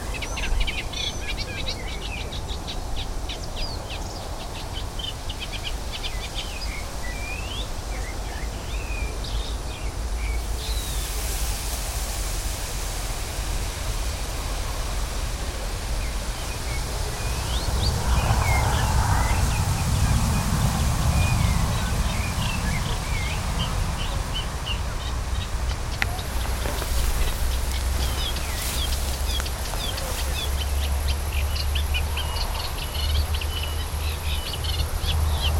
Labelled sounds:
Eurasian Reed Warbler (Acrocephalus scirpaceus)
- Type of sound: song